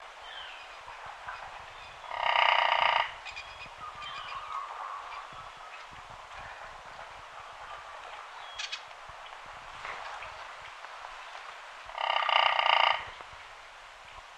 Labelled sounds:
Ladder-backed Woodpecker (Dryobates scalaris)
- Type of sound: drum
- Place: Patagonia Lake State Park, AZ, United States
- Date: 2007-02-17 07:05
- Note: ID certainty 100%. (Archiv. tape 500 side A track 259 seq. A)